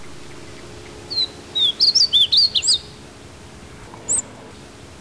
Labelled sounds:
Painted Bunting (Passerina ciris)
- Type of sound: song
- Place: Hammock's Beach State Park, North Carolina, United States
- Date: 2003-06-02
- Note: song, single call. score is for song